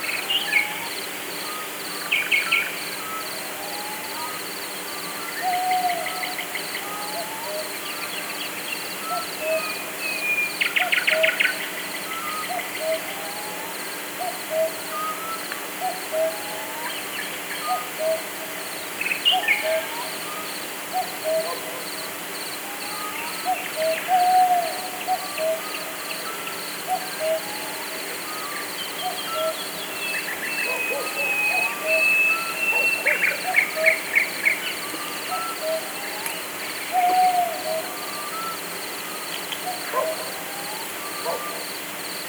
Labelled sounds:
Common Cuckoo (Cuculus canorus)